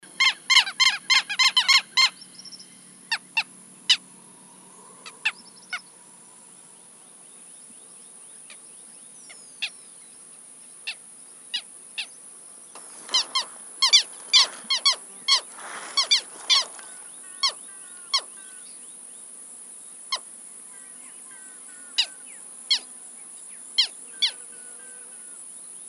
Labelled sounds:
Southern Lapwing (Vanellus chilensis)
- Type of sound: call
- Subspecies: cayennensis
- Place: Finca Campo Alegre, Arauca, Colombia
- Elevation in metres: 120
- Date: 2022-11-07 07:54